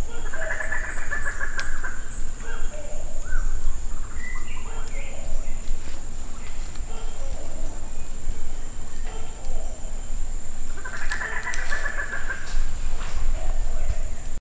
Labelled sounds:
Germain's Peacock-Pheasant (Polyplectron germaini)
- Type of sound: call